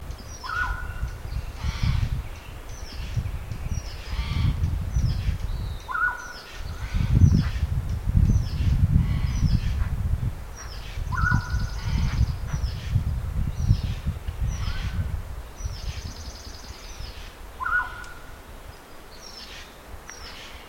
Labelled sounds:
Mountain Quail (Oreortyx pictus)
- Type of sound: call
- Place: Red Box to Valley Forge Campground, Angeles National Forest, Los Angeles County, California, United States
- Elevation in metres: 1200
- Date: 2017-05-28 07:52
- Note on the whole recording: Recorded at a range of roughly 50 meters in chaparral on a south-facing slope. This was near the boundary between chaparral and forest in the canyon bottom. Equipment: Sony PCM-M10 and Sennheiser ME67. Edits to the file: trimmed and normalized to -3 dB